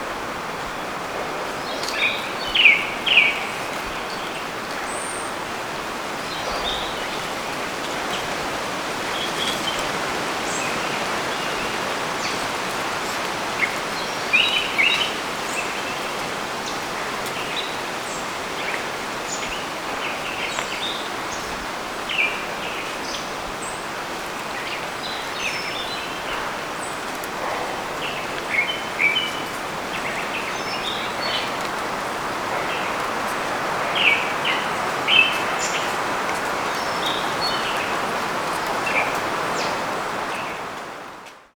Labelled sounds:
Black Thrush (Turdus infuscatus)
- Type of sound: song